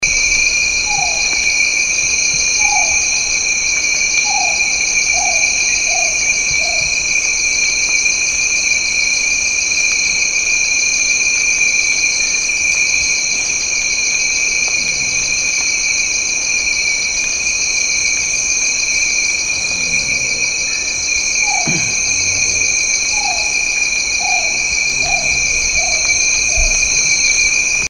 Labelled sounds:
Sjöstedt's Barred Owlet (Glaucidium sjostedti)
- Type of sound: song
- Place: Rengo Camp, Korup National Park, Cameroon
- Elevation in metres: 100
- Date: 2012-03-30
- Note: slightly less insect noise as it was close to dawn